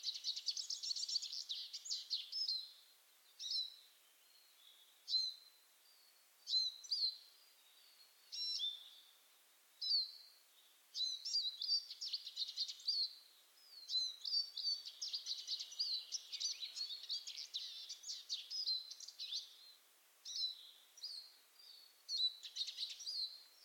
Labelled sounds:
Eurasian Siskin (Spinus spinus)
- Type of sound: song